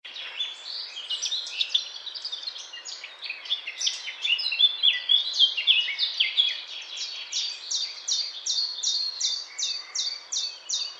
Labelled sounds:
Eurasian Blackcap (Sylvia atricapilla)
- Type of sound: song
- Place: Geel, Antwerpen, Vlaanderen, Belgium
- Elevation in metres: 20
- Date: 2020-04-28 10:25